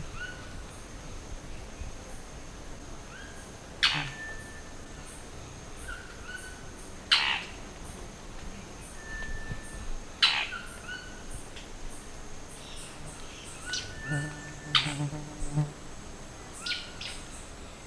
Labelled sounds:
Buff-throated Foliage-gleaner (Automolus ochrolaemus)